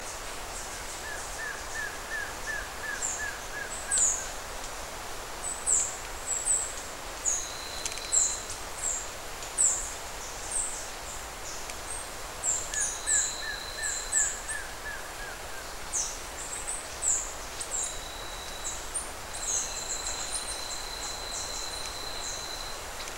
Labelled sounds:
Gilt-edged Tanager (Tangara cyanoventris)
- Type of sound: call
- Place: Itatiaia National Park, Rio de Janeiro, Brazil
- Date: 2004-07-29 17:00
- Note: ID certainty 100%. (Archiv. tape 327 side A track 23 seq. A)